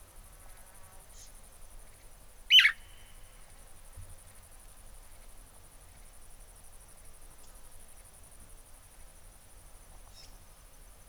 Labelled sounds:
Small-headed Elaenia (Elaenia sordida)
- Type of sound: song